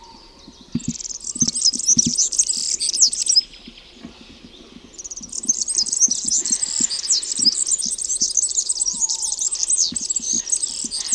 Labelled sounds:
European Serin (Serinus serinus)
- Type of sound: song
- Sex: male
- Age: adult
- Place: Arrondissement de Mont-de-Marsan (near Arx), Landes, Nouvelle-Aquitaine, France
- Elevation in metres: 140
- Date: 2022-04-28 10:00